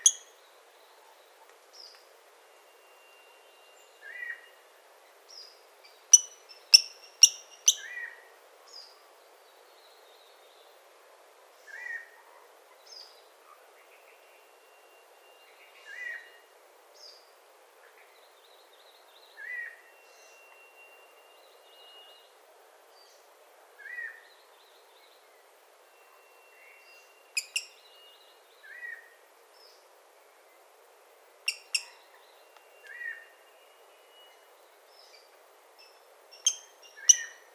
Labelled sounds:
Brown-breasted Bamboo Tyrant (Hemitriccus obsoletus)